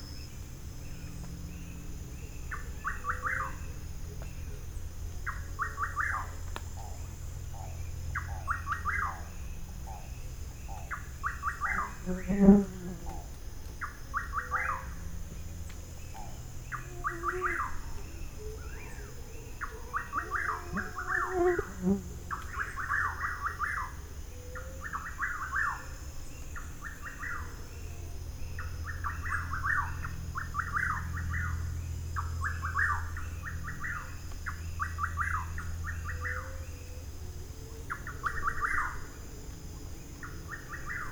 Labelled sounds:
Rufous Nightjar (Antrostomus rufus)